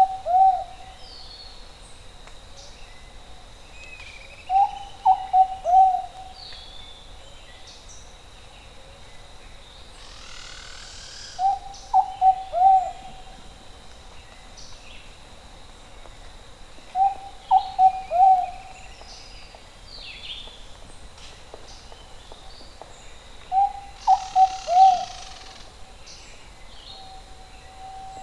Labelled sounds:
Short-billed Pigeon (Patagioenas nigrirostris)
- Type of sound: song